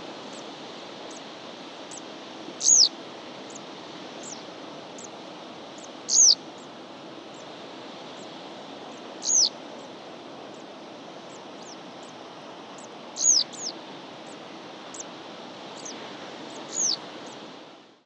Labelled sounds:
Western Yellow Wagtail (Motacilla flava)
- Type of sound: call